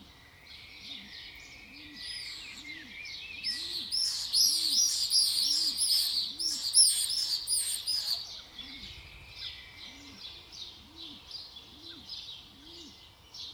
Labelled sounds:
Pallid Swift (Apus pallidus)